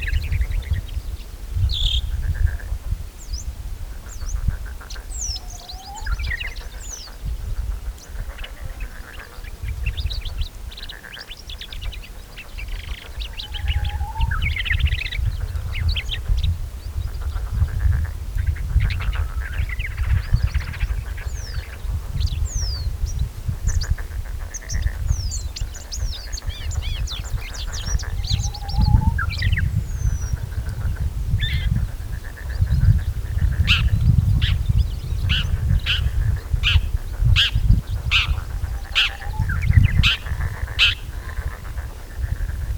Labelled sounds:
Brown Shrike (Lanius cristatus)